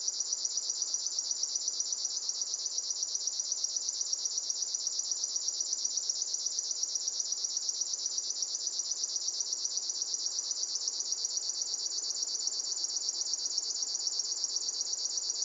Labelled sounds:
River Warbler (Locustella fluviatilis)
- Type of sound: song